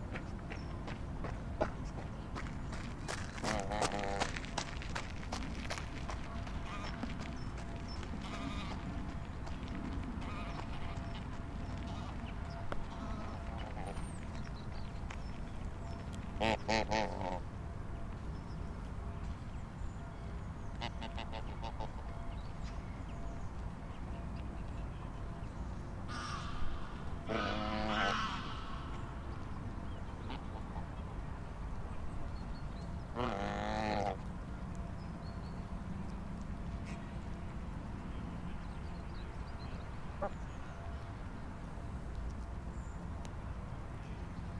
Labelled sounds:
Greylag Goose (Anser anser)
- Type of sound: call